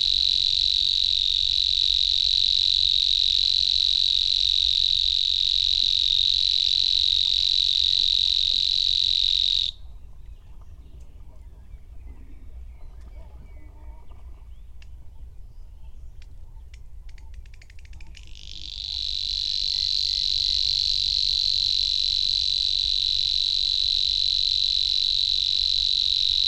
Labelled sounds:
Savi's Warbler (Locustella luscinioides)
- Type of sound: song